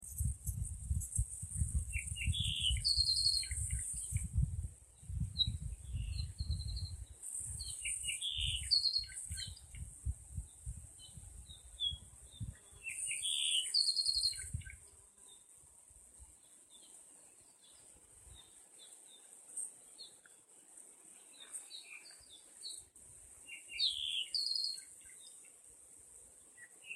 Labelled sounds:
Apapane (Himatione sanguinea)
- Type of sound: song
- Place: Alaka'i Wilderness Preserve, Halepa'akai Stream, Kauai, Hawaii, United States
- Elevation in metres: 1300
- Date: 2015-03-14 13:30